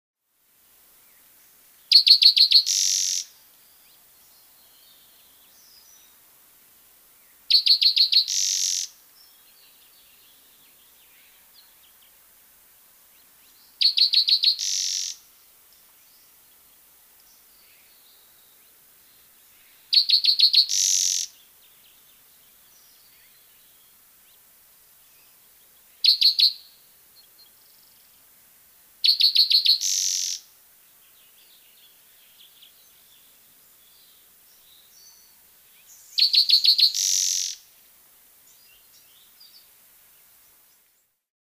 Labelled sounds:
Spotted Towhee (Pipilo maculatus)
- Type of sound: song
- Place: Hunter Canyon, Cochise County, Arizona, United States
- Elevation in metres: 1600
- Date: 2019-07-29 05:47